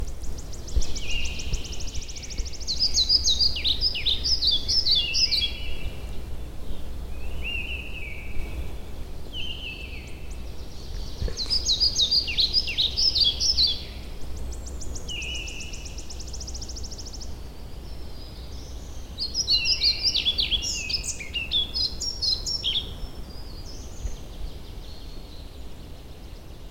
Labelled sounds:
European Pied Flycatcher (Ficedula hypoleuca)
- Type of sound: song
- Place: Kampinos National Park (near Truskawka), nowodworski, mazowieckie, Poland
- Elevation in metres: 80
- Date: 2018-05-21 06:30